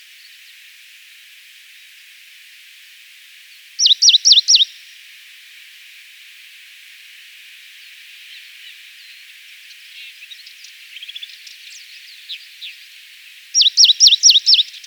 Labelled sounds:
Dusky Warbler (Phylloscopus fuscatus)
- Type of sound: song